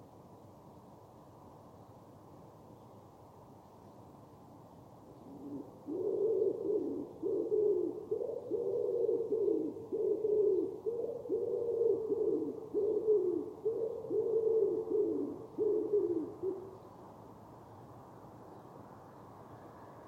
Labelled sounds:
Common Wood Pigeon (Columba palumbus)
- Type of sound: song